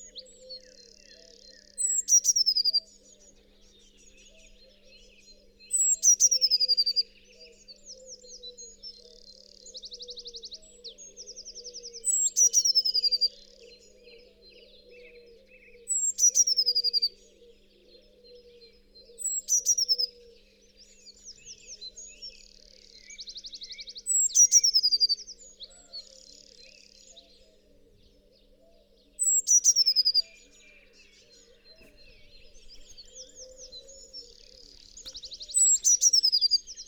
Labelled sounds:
Eurasian Blue Tit (Cyanistes caeruleus)
- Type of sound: song